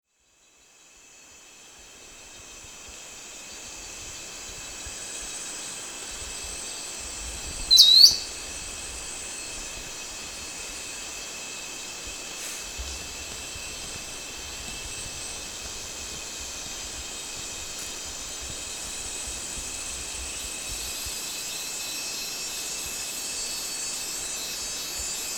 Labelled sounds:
Forest Elaenia (Myiopagis gaimardii)
- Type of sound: call
- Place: Sinnamary, route de St Elie, French Guiana
- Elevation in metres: 60
- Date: 2010-09-10